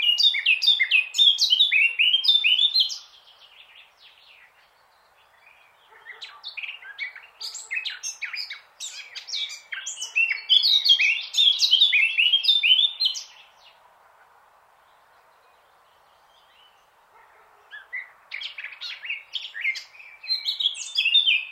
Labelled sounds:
Eurasian Blackcap (Sylvia atricapilla)
- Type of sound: song